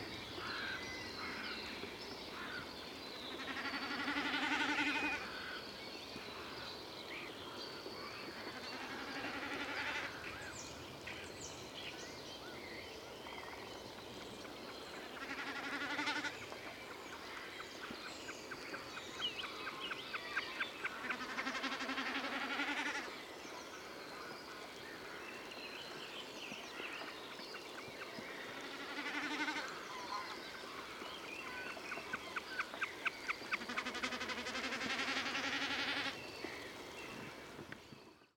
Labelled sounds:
Common Snipe (Gallinago gallinago)
- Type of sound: drumming